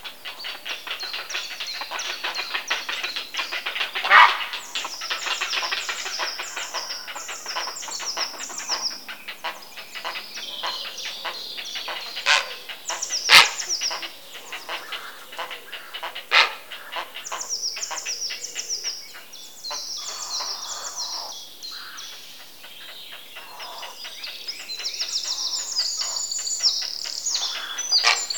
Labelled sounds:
Grey Heron (Ardea cinerea)